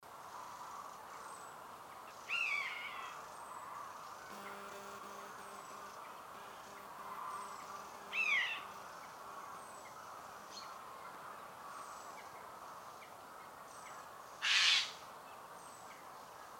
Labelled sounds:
Eurasian Jay (Garrulus glandarius)
- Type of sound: call
- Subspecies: glandarius
- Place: Lexmond, Vijfheerenlanden, Zuid-Holland, Netherlands
- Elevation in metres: 0
- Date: 2019-10-20 09:20